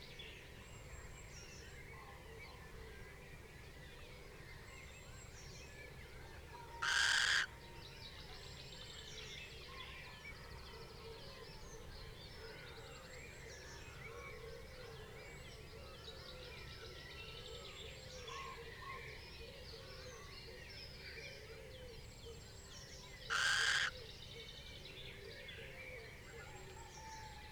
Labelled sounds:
Little Owl (Athene noctua)
- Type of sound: call